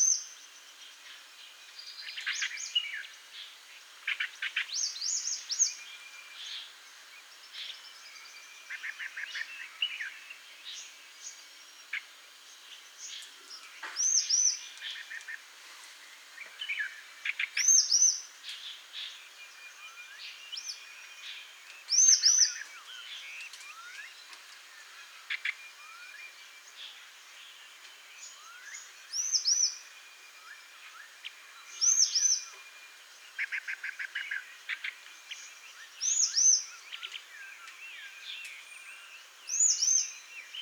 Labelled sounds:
Grey-chinned Minivet (Pericrocotus solaris)
- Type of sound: call